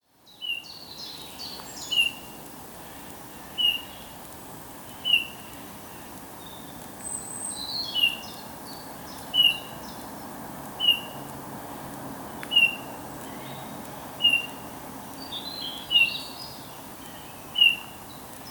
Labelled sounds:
Eurasian Bullfinch (Pyrrhula pyrrhula)
- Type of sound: call, song
- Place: Watermael-Boitsfort, Brussels, Belgium
- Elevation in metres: 130
- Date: 2013-05-20 14:00
- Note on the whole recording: Smartphone Motorola + Audacity (Amplification / Noise reduction)